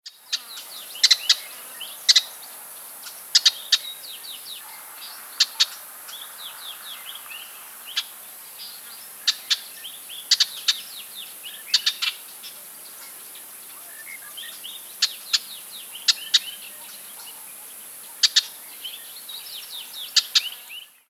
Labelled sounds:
Red-backed Shrike (Lanius collurio)
- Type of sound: alarm call
- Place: Bushwillow Estate, Vaalkop Dam Nature Reserve, near Beestekraal, North West, South Africa
- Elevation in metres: 1000
- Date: 2016-12-24 07:00
- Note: Alarm-type calls from a male